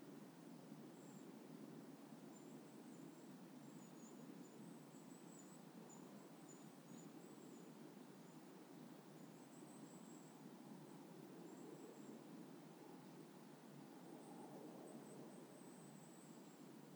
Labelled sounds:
Goldcrest (Regulus regulus)
- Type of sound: call